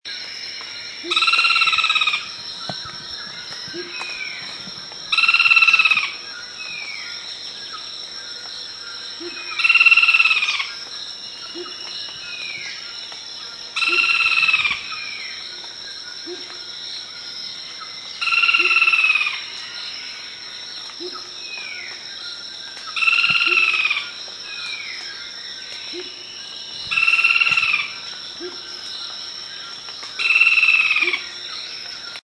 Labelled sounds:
Chestnut-crowned Foliage-gleaner (Automolus rufipileatus)
- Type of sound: song
- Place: Novo Progresso, state of Pará, Brazil
- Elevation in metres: 100
- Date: 2008-08-28 08:00